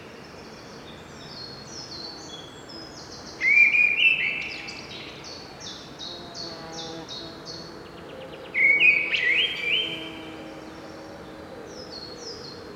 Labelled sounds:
Mistle Thrush (Turdus viscivorus)
- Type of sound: song